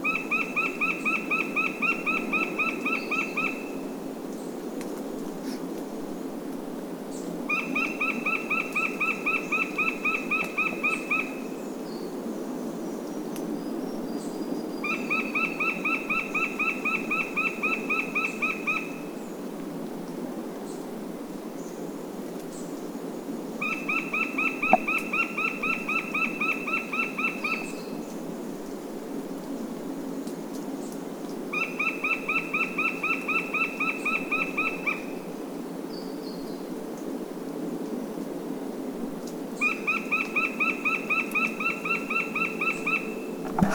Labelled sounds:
Helmeted Woodpecker (Celeus galeatus)
- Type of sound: song